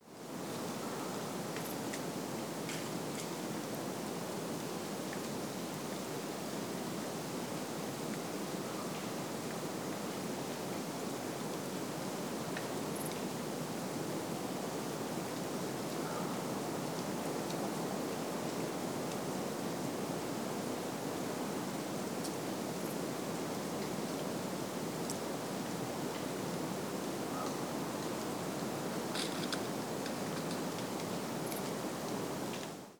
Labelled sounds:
Eurasian Bittern (Botaurus stellaris)
- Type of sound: nocturnal flight call
- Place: Puilaurens, Aude, Occitanie, France
- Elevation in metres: 950
- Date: 2020-11-01 03:00